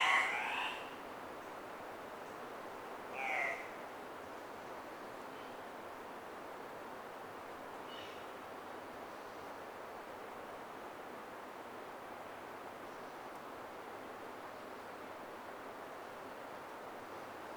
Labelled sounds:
Andean Cock-of-the-rock (Rupicola peruvianus)
- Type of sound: song
- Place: Colombia Parque Regional Barbas-Bremen, Filandia, Quindio, Colombia
- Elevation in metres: 1800
- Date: 2013-01-22 14:47